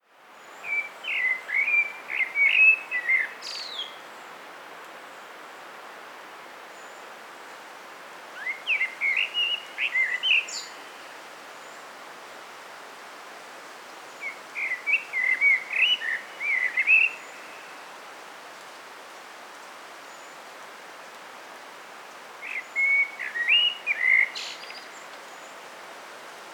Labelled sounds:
Common Blackbird (Turdus merula)
- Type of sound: song
- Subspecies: cabrerae
- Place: Madeira, Madeira, Portugal
- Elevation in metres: 550
- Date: 2016-05-02 16:30